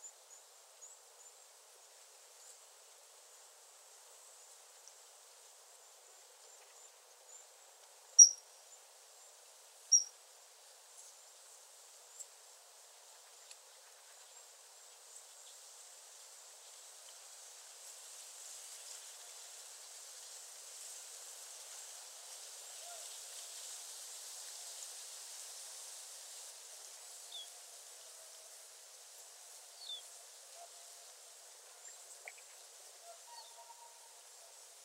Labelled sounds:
Common Kingfisher (Alcedo atthis)
- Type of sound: call